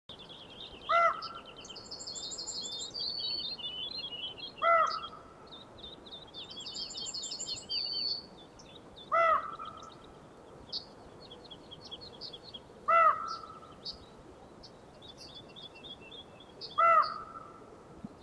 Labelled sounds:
Northern Raven (Corvus corax)
- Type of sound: call
- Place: Dahme-Spreewald (near Heidesee), Brandenburg, Germany
- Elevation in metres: 40
- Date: 2015-03-05 07:55